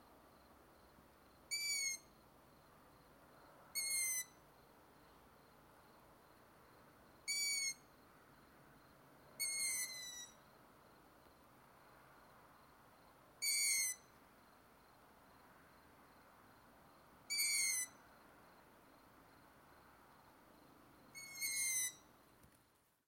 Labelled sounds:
Long-eared Owl (Asio otus)
- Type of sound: begging call